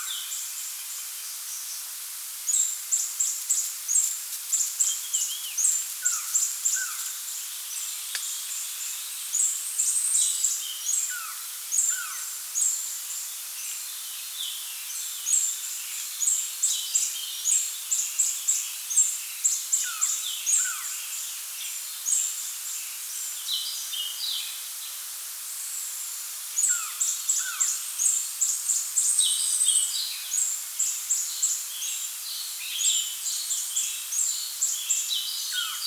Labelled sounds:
Azure-crowned Hummingbird (Saucerottia cyanocephala)
- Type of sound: song